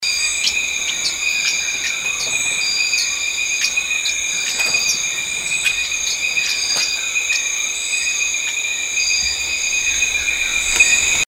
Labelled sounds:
Forest Swallow (Petrochelidon fuliginosa)
- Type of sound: call
- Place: Korup National Park, Cameroon
- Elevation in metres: 100
- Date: 2012-03-29
- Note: Several birds coming in to roost where they would all huddle in an abandoned Picathartes nest, you can also hear them flapping about as they jockeyed for position